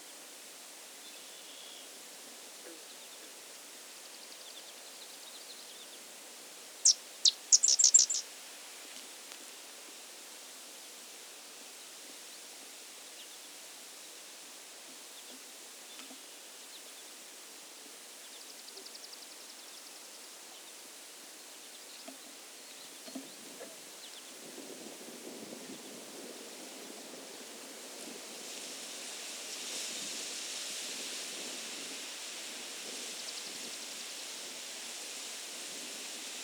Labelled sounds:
Sedge Wren (Cistothorus stellaris)
- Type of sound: song